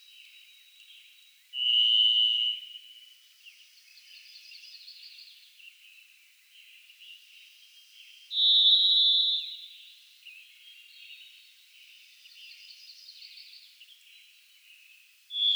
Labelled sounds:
Varied Thrush (Ixoreus naevius)
- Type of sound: song